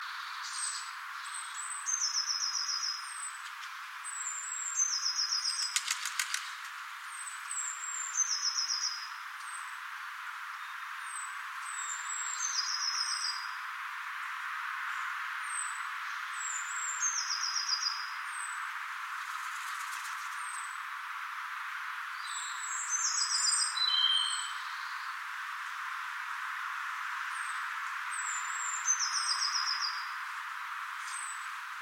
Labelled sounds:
Eurasian Blue Tit (Cyanistes caeruleus)
- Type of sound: song
- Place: Kensington Garden, London, England, United Kingdom
- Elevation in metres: 30
- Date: 2016-02-26 07:30